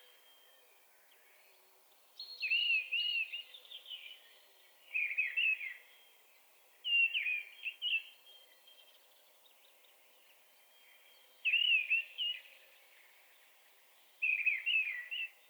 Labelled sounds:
Mistle Thrush (Turdus viscivorus)
- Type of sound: song